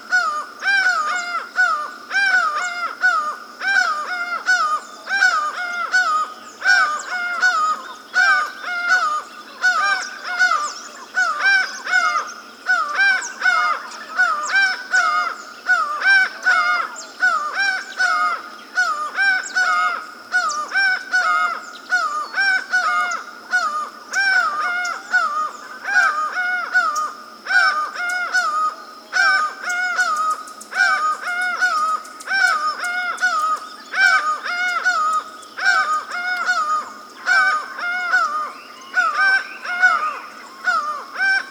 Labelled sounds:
Laughing Falcon (Herpetotheres cachinnans)